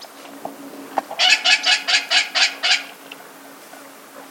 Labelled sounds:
Least Bittern (Ixobrychus exilis)
- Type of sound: call
- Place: Mittry Lake, Yuma County, Arizona, United States
- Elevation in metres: 50
- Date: 2015-11-14 15:20
- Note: High pass filter ran and amplified. Nice marsh with a lot of giant cane along the edge of the lake. Same marsh but different individual than XC294185